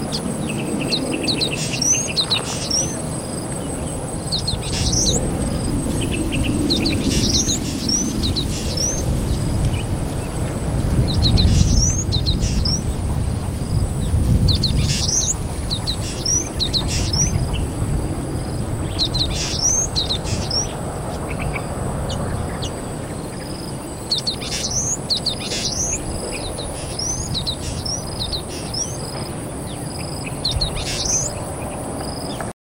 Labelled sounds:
Common Waxbill (Estrilda astrild)
- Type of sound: song